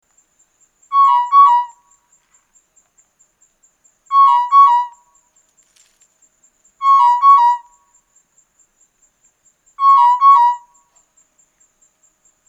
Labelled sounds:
Ethiopian Boubou (Laniarius aethiopicus)
- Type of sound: song
- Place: Melka Ghebdu, Ethiopia
- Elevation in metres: 1300
- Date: 2014-12-21 16:30
- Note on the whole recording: song duet from the same pair as in XC277881, in response to playback